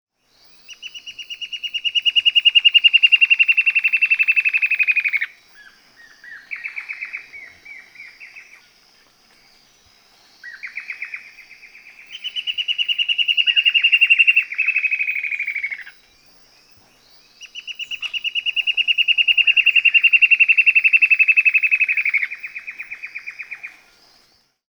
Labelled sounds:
White-browed Antbird (Myrmoborus leucophrys)
- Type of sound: song
- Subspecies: leucophrys
- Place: Cristalino Jungle Lodge, MT, Brazil
- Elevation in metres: 200
- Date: 2011-08-20 16:20